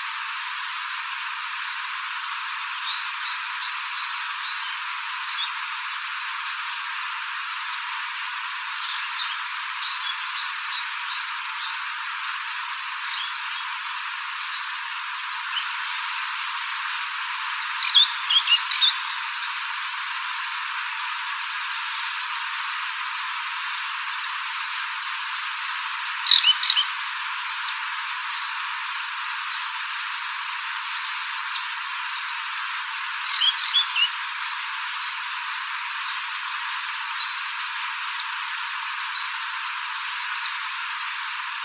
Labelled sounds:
Crested Ant Tanager (Habia cristata)
- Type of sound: song